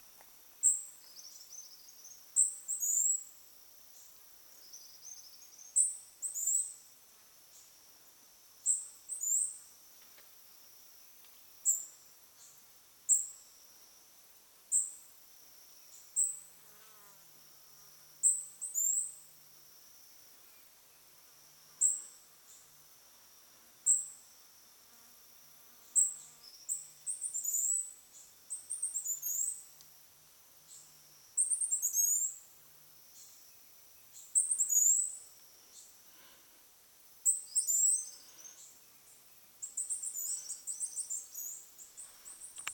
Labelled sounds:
Brown Tanager (Orchesticus abeillei)
- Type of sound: song
- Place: Santa Terezinha, Santa Catarina, Brazil
- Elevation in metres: 440
- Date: 2024-03-16 09:15